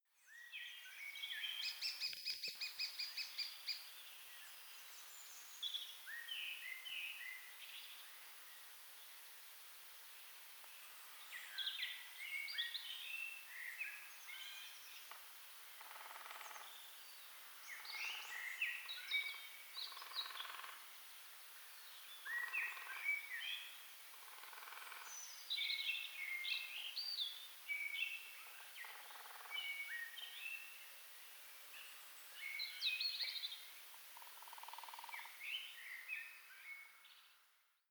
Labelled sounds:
Lesser Spotted Woodpecker (Dryobates minor)
- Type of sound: drumming, song
- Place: Borculo, Berkelland, Gelderland, Netherlands
- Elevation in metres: 20
- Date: 2018-03-27 08:30